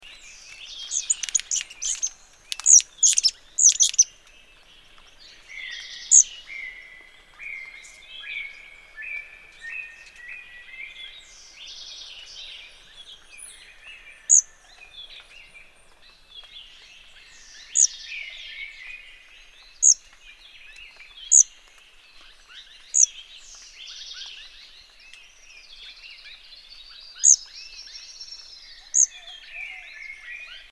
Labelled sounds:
Rufous-tailed Tyrant (Knipolegus poecilurus)
- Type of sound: call
- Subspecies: peruanus
- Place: Bosque Shollet, Villa Rica-Oxapampa Road, Pasco, Peru
- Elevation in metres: 2300
- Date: 2011-09-29 08:00